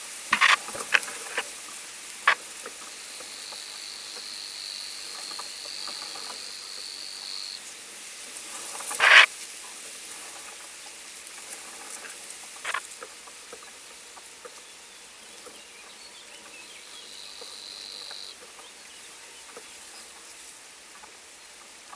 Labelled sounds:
Savi's Warbler (Locustella luscinioides)